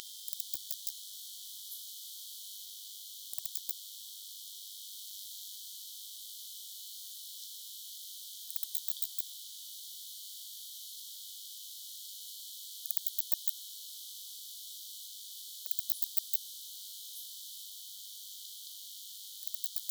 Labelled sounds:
Dodecanese Bright Bush-cricket (Poecilimon deplanatus)
- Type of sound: calling song
- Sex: male
- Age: adult
- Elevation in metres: 900
- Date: 2005-05-26
- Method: studio recording
- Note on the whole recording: original filename: PODE0509.wav, 3 kHz HP